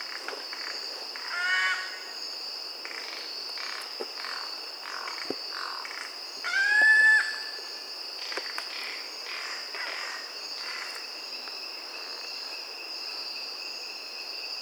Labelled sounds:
Guianan Toucanet (Selenidera piperivora)